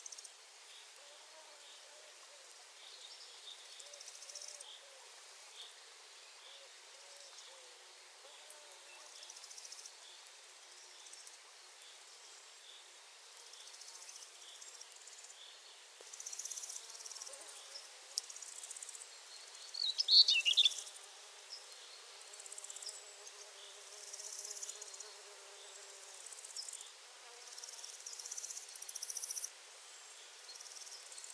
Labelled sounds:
Common Whitethroat (Curruca communis)
- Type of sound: song